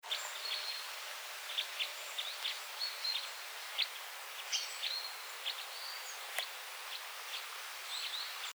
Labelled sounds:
Red Crossbill (Loxia curvirostra)
- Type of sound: flight call
- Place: Naturpark Stromberg-Heuchelberg, Baden-Württemberg, Germany
- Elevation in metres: 400
- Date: 2014-10-27
- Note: Noon in mixed forest